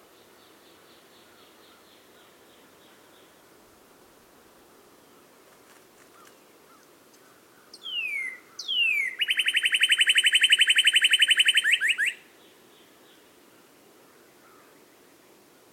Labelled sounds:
Northern Cardinal (Cardinalis cardinalis)
- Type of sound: song